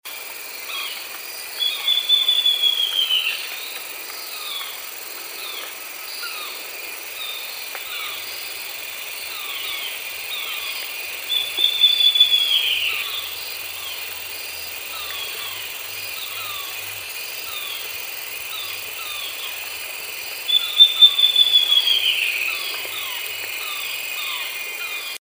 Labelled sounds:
Southern Chestnut-tailed Antbird (Sciaphylax hemimelaena)
- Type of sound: canto
- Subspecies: pallens
- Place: Sítio do Seu Esdras - M. Direita, Porto Velho-RO, Rondônia, Brazil
- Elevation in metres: 90
- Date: 2013-08-04
- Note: habitat:Amazônia - Terra Firme; recorder:Sony; microphone:Olimpus; volume setting:automático; weather:Ensolarado